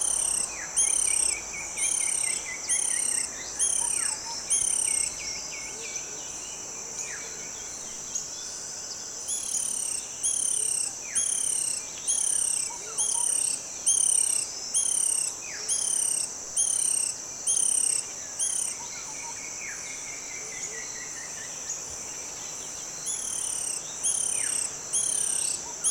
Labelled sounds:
Violet-bellied Hummingbird (Chlorestes julie)
- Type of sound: song